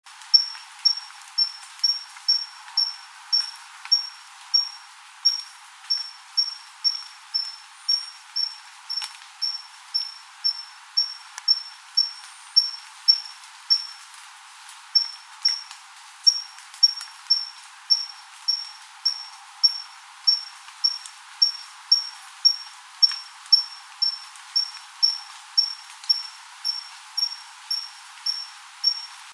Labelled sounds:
Pale-legged Leaf Warbler (Phylloscopus tenellipes)
- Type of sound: call
- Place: Khao Din Sor, Chumphon province, Thailand
- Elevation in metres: 200
- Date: 2017-10-03 15:30